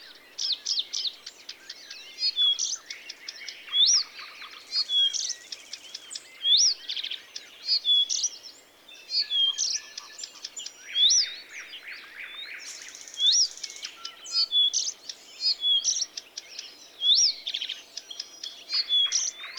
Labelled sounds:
Blyth's Reed Warbler (Acrocephalus dumetorum)